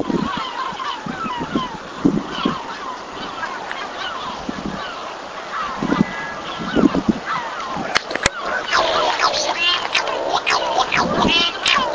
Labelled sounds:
Cory's Shearwater (Calonectris borealis)
- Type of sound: song